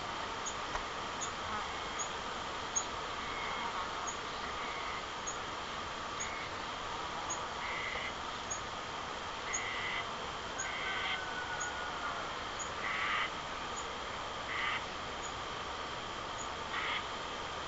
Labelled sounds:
Common Whitethroat (Curruca communis)
- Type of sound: alarm call